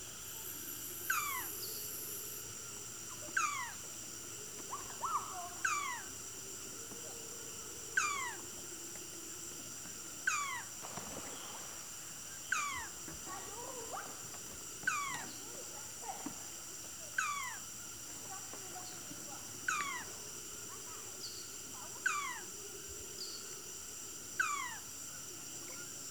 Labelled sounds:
Little Cuckoo (Coccycua minuta)
- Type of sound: song?